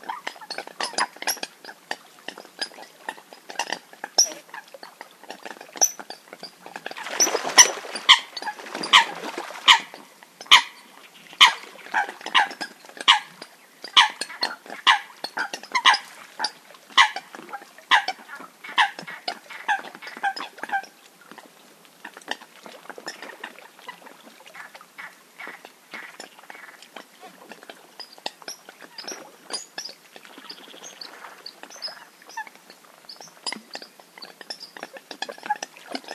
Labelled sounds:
Eurasian Coot (Fulica atra)
- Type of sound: call